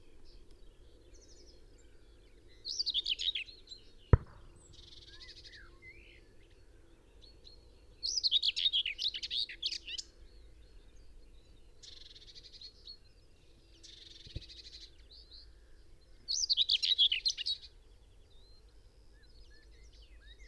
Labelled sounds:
Common Whitethroat (Curruca communis)
- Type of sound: song
- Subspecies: communis
- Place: Ryedale District (near West Lutton), North Yorkshire, England, United Kingdom
- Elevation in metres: 80
- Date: 2023-05-06 06:47